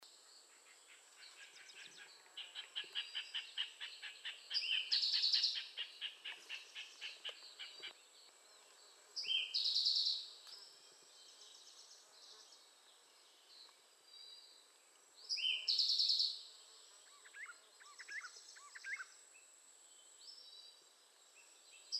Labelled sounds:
Spotted Wren (Campylorhynchus gularis)
- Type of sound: call, song
- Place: Mesa El Campanero, Yécora, Sonora, Mexico
- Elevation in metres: 1900
- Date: 2018-07-28 10:52